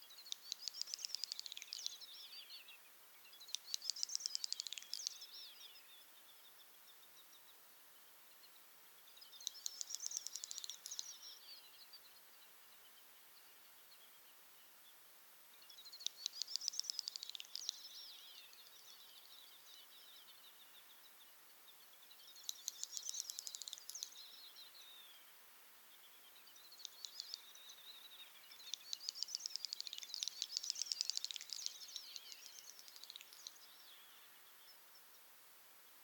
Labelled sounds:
Great Snipe (Gallinago media)
- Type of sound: song